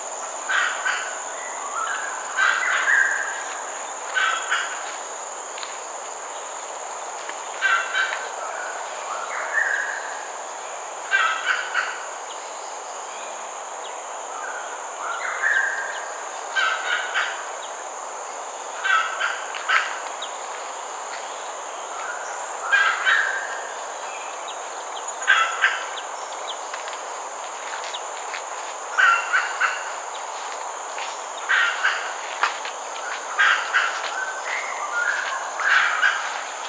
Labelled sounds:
Red Junglefowl (Gallus gallus)
- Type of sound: call
- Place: Dairy Farm Nature Park, Singapore
- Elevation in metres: 60
- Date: 2020-12-14 09:10